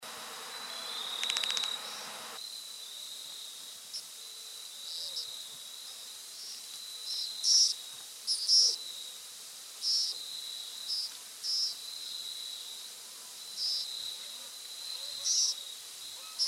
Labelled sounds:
Neotropical Palm Swift (Tachornis squamata)
- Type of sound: call, song
- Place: Rio Sucuriú, Três Lagoas, Mato Grosso do Sul, Brazil
- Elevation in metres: 290
- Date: 2019-07-22 7:30
- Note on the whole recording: DCB 763-3, note wing flutter at 0:01, emitted in flight display after leaving the nest